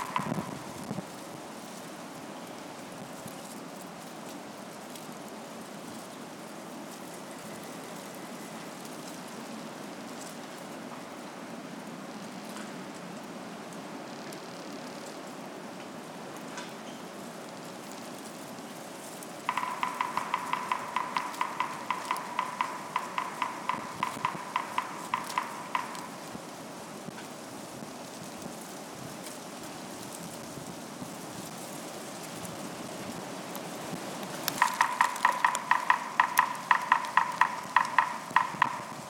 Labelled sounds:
Yellow-bellied Sapsucker (Sphyrapicus varius)
- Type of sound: drumming